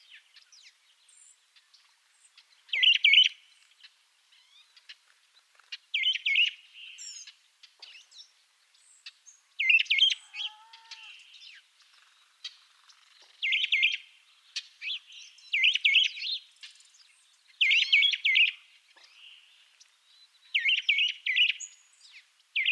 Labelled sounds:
Crissal Thrasher (Toxostoma crissale)
- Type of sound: call